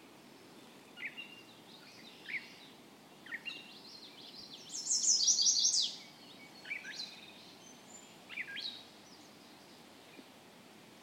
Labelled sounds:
Chestnut-sided Warbler (Setophaga pensylvanica)
- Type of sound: song